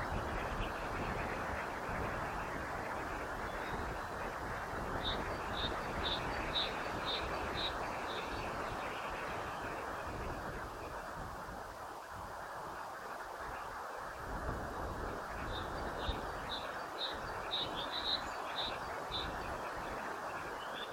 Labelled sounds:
Semicollared Flycatcher (Ficedula semitorquata)
- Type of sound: song